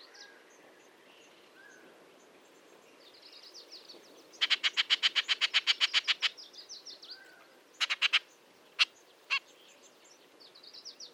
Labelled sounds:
Bullock's Oriole (Icterus bullockii)